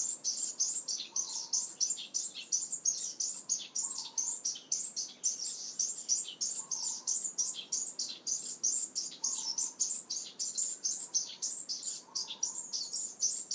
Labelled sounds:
Seychelles Sunbird (Cinnyris dussumieri)
- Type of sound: song